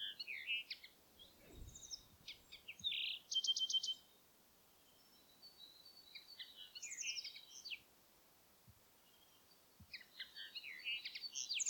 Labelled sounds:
Common Linnet (Linaria cannabina)
- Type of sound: song